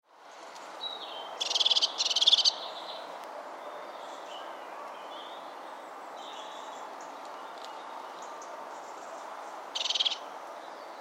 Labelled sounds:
European Crested Tit (Lophophanes cristatus)
- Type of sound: call
- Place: Miradoiro do Galiñeiro Pontecesures, Pontevedra, Galicia, Spain
- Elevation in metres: 140
- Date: 2022-02-23 13:30
- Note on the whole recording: A pair foraging on a pine twig. HPF 1500 Hz